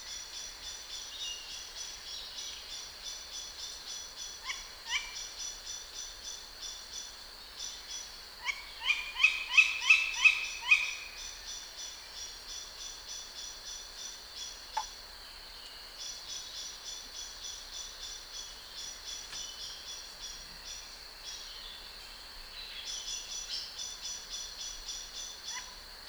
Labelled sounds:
Tawny Owl (Strix aluco)
- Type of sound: call